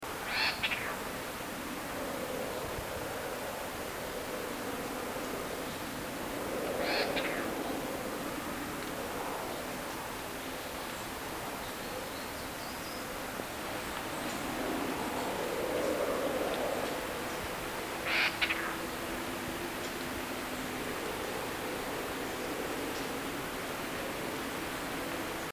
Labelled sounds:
Squirrel Cuckoo (Piaya cayana)
- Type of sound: call
- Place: Misiones; Parque Nacional Iguazu, Argentina
- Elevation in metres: 190
- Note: Previously published on AVoCet as AV8019. Certainty: 100%. ID determined by: not specifically indicated; recordist normally sees birds recorded and indicates if any question; distinctive. GPS: Google Earth